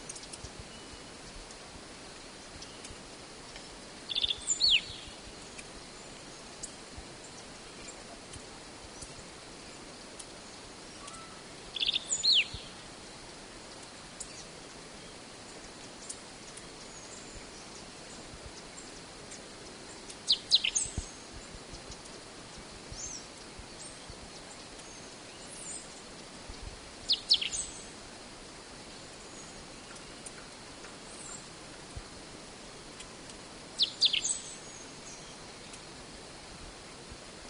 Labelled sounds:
Rusty Sparrow (Aimophila rufescens)
- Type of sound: song